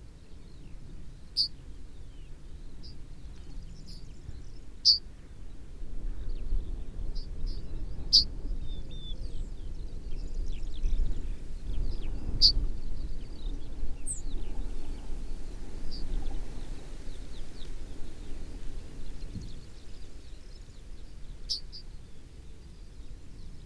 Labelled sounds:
Yellowhammer (Emberiza citrinella)
- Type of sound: call